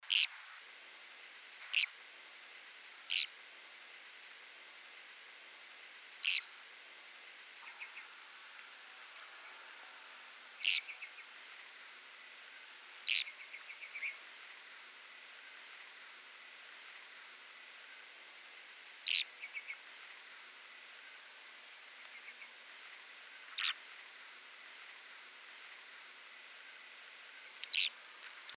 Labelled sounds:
Arabian Green Bee-eater (Merops cyanophrys)
- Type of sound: call
- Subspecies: cyanophrys
- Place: Al Gathal, Tanomah, Aseer Province, Saudi Arabia
- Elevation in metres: 2300
- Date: 2021-12-01 16:14